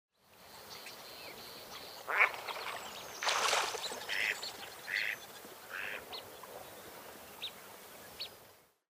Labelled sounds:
Mallard (Anas platyrhynchos)
- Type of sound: alarm call, flight call
- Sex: female, male
- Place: Lostwood NWR, Burke County, North Dakota, United States
- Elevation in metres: 700
- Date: 2015-05-29 10:23
- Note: female called first and then male called in flight after they both took flight from pond